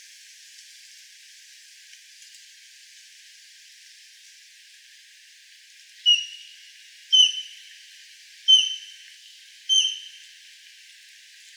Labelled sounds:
Black-and-white Hawk-Eagle (Spizaetus melanoleucus)
- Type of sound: song